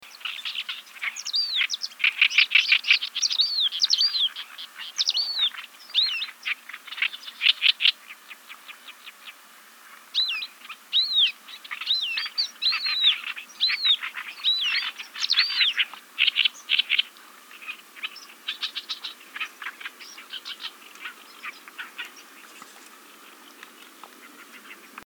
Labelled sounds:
Paddyfield Warbler (Acrocephalus agricola)
- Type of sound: song
- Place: Elsen Tasarkhai wetland, Tariat, Arkhangai, Mongolia
- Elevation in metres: 2100
- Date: 2017-06-02 06:18